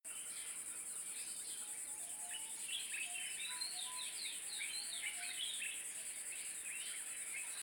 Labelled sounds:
Tropical Boubou (Laniarius major)
- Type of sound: song
- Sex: male
- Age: adult
- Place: Mbam et Djerem National Park, WCS headquarters, Cameroon
- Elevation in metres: 850
- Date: 2019-03-13 06:00
- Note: Several males heard on woodland savanna , I think that there were at least 4 singing males